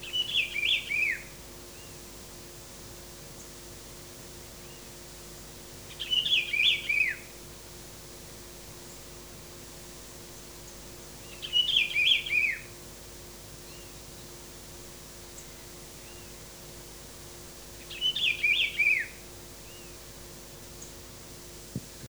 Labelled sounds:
Rufous-browed Peppershrike (Cyclarhis gujanensis)
- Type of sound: song